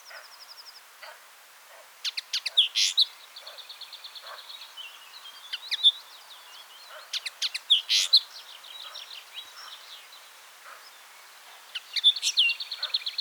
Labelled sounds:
Common Linnet (Linaria cannabina)
- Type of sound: song